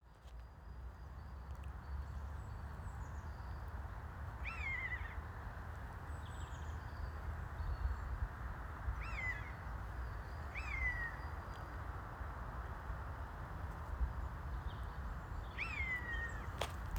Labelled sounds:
Eurasian Jay (Garrulus glandarius)
- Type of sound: call
- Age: adult
- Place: Böblingen (near Herrenberg), Stuttgart, Baden-Württemberg, Germany
- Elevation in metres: 500
- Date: 2024-03-02 14:05
- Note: Imitating Common Buzzard (Buteo buteo)